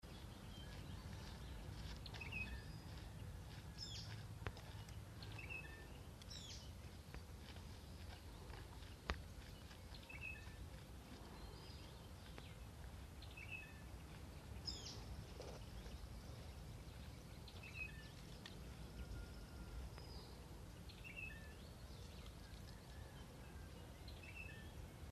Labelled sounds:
White-bellied Wren (Uropsila leucogastra)
- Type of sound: song
- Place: San Patricio, Cihuatlán, Jalisco, Mexico
- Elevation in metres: 40
- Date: 2020-05-03 08:00